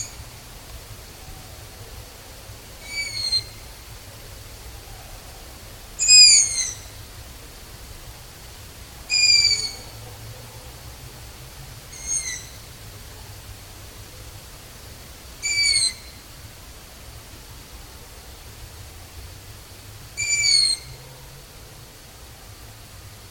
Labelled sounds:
Long-eared Owl (Asio otus)
- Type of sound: begging call